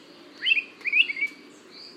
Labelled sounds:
Araripe Manakin (Antilophia bokermanni)
- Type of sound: song
- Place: Barbalha, CE. Arajara Park, Brazil
- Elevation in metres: 950
- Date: 2017-03-04 10:30